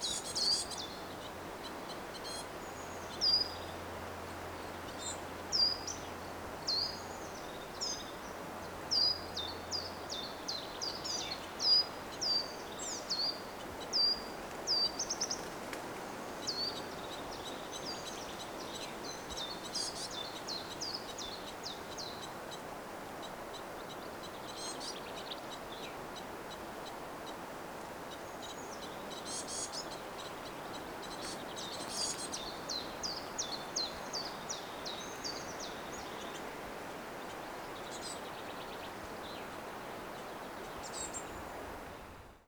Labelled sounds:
Coal Tit (Periparus ater)